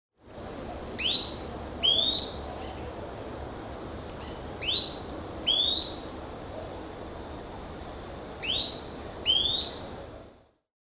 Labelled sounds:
Ochre-cheeked Spinetail (Synallaxis scutata)
- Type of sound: song
- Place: Igaporã, Bahia., Brazil
- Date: 2008-08-24 9:50